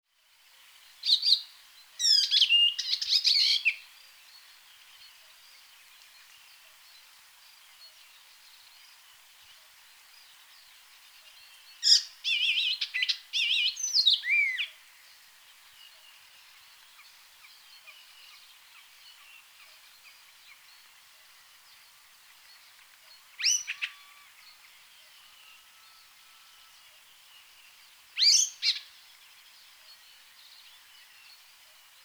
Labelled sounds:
Icterine Warbler (Hippolais icterina)
- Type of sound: song
- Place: Hornborgasjön, Västra Götaland, Sweden
- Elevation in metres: 120
- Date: 1965-06-05 00:00
- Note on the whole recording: Song on night